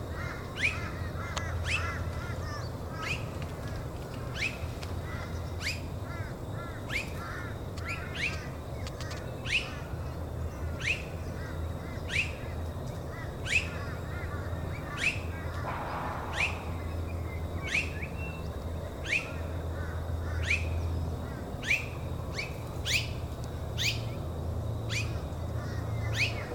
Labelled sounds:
Blue-faced Honeyeater (Entomyzon cyanotis)
- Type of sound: begging call